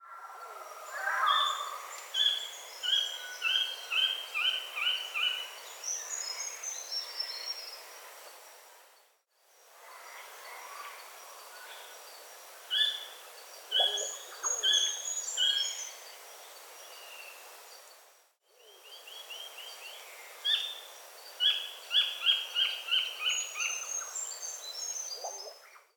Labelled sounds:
Yellow-spotted Honeyeater (Meliphaga notata)
- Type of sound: song
- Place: Iron Range NP, Queensland, Australia
- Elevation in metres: 40
- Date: 2013-07-23 07:00
- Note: Recording modified slightly: high pass filtering (< 1000 Hz), some noise removal, amplifying. intervals shortened